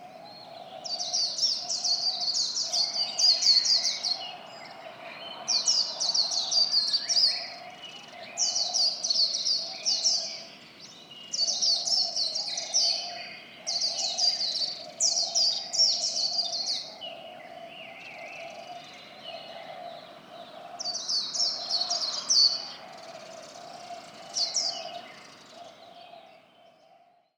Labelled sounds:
Swinhoe's White-eye (Zosterops simplex)